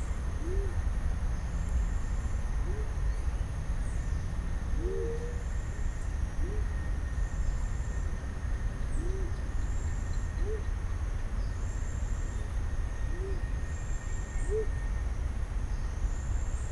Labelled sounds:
Whooping Motmot (Momotus subrufescens)
- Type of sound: song